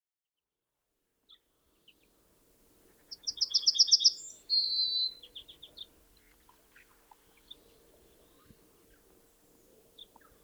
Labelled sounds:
Yellowhammer (Emberiza citrinella)
- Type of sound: song
- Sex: male
- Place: Stange, Hedmark, Norway
- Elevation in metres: 150
- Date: 2018-03-25 07:48